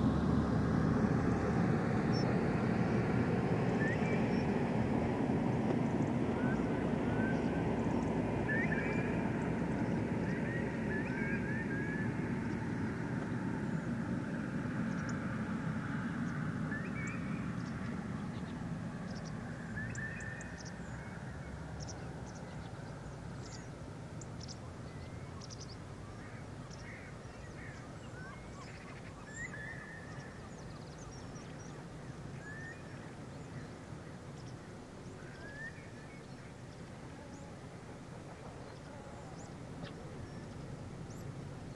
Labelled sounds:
Redwing (Turdus iliacus)
- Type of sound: nocturnal flight call